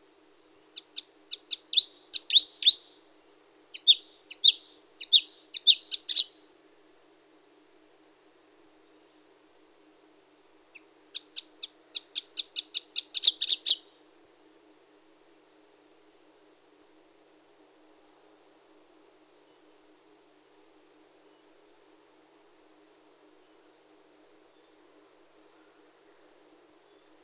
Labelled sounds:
Marsh Warbler (Acrocephalus palustris)
- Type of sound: song